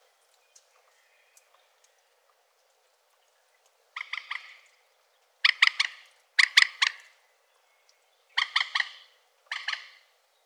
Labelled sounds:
Common Moorhen (Gallinula chloropus)
- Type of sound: nocturnal flight call
- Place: Brabrand, Aarhus Municipality, Central Denmark Region, Denmark
- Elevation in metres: 50
- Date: 2024-03-24 04:42
- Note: Spectral De-Noise in RX - normalized to -1 dB